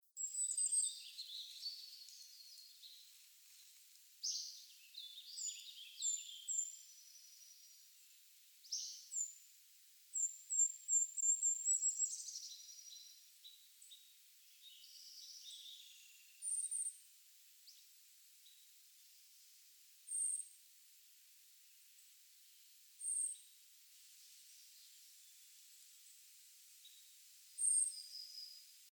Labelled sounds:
Golden-crowned Kinglet (Regulus satrapa)
- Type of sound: call, song
- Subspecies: apache
- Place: Crane Flat, Yosemite National Park, Mariposa, California, United States
- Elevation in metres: 1800
- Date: 1995-07-06
- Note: 1st recording of this individual today; time was before 06:00